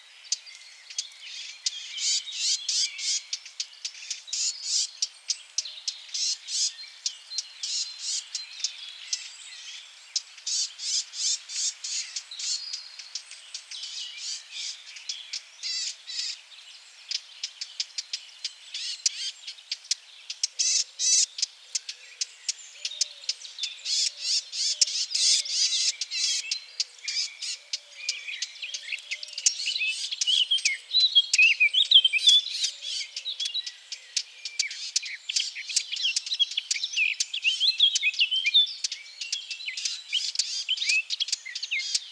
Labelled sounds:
Eurasian Blackcap (Sylvia atricapilla)
- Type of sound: call, song
- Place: Kreisfreie Stadt Frankfurt am Main (near Frankfurt), Darmstadt, Hessen, Germany
- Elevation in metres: 120
- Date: 2021-04-14 13:00